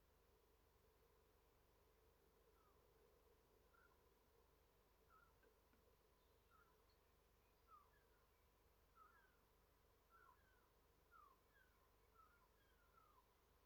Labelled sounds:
European Herring Gull (Larus argentatus)
- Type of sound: flight call
- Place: Camping Roosdunen (near Ballum), Ameland, Friesland, Netherlands
- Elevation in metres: 0
- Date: 2021-04-20 05:00